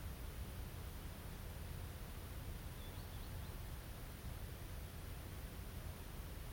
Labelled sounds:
Green Sandpiper (Tringa ochropus)
- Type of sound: flight call
- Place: Arnhem, Arnhem, Gelderland, Netherlands
- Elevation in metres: 10
- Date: 2015-07-09 01:00